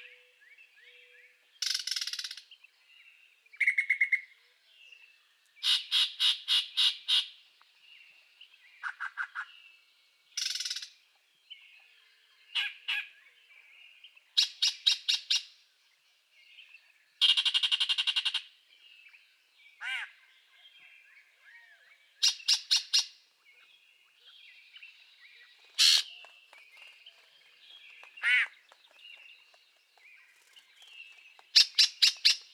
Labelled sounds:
Yellow-breasted Chat (Icteria virens)
- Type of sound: dawn song